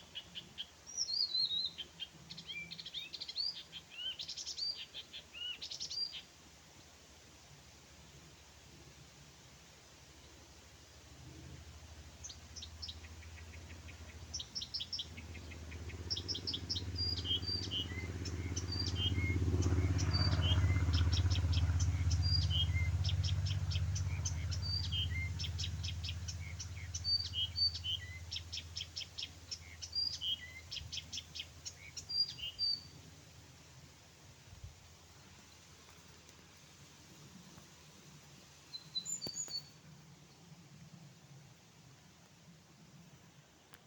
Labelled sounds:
Blyth's Reed Warbler (Acrocephalus dumetorum)
- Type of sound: song